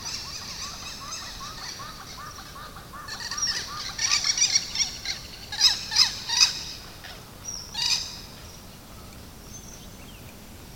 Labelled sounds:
Black-headed Lapwing (Vanellus tectus)
- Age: adult
- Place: University Campus, Maiduguri, Borno, Nigeria
- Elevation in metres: 340
- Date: 2020-08-13 18:00
- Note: Built-up lecture area. Quiet due to Covid-19 closing down. Sound was during landing